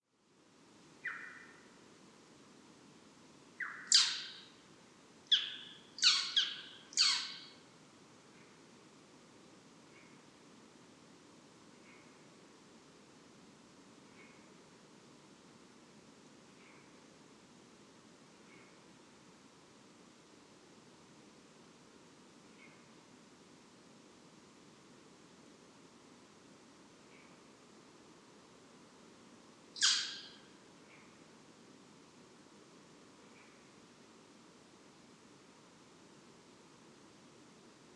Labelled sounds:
Boreal Owl (Aegolius funereus)
- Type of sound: call
- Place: Överrödå, Umeå, Västerbottens län, Sweden
- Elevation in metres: 280
- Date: 2021-10-13 04:00